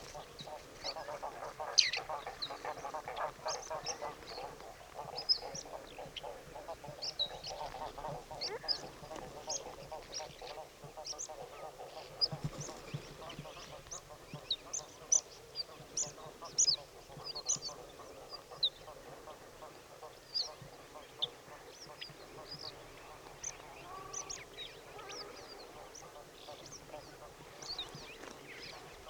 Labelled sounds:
Ortolan Bunting (Emberiza hortulana)
- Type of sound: flight call
- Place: Durgun, Khovd, Mongolia
- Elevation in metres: 1200
- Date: 2022-09-03 09:00